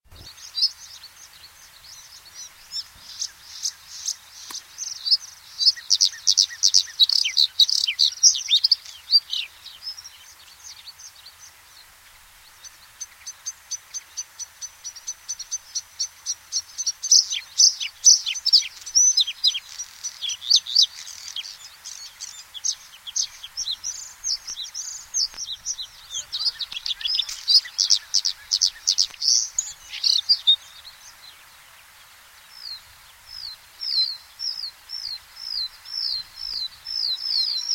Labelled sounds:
Bluethroat (Luscinia svecica)
- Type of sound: song
- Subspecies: namnetum
- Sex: male
- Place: L'Aiguillon-sur-Mer, Vendee, Pays de la Loire, France
- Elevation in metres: 0
- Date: 2013-05-09 12:00